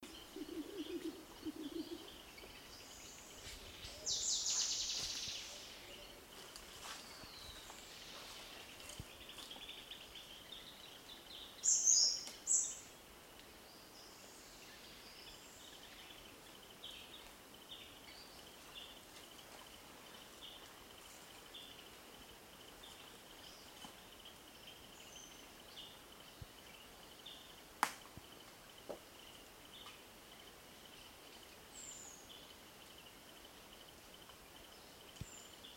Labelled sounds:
Sao Tome Olive Pigeon (Columba thomensis)
- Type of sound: song
- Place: Bom Successo, Sao Tome
- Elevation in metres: 1200
- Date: 2016-07-31 13:00
- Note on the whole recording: First song (low pitched - headphones may be necessary to hear it) of the Maroon (or Sao Tome Olive) Pigeon, followed by song and wingflapping of the Sao Tome Green Pigeon. Location is indicative; recorded in the forest above Bom Successo botanical garden, one of the trails upto Lagoa Amelia